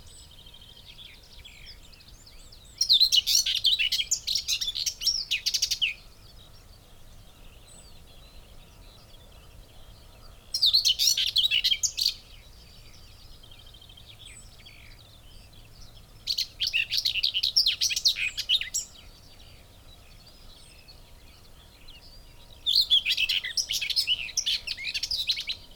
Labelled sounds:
Common Whitethroat (Curruca communis)
- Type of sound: song